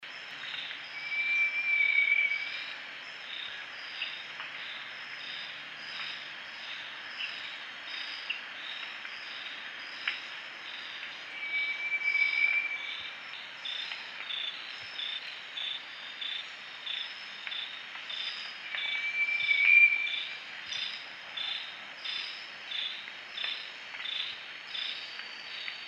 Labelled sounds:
Little Tinamou (Crypturellus soui)
- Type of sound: call
- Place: CEPLAC Una, Una, Bahia, Brazil
- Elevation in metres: 80
- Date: 2008-06-20 17:00
- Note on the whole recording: DCB 620-14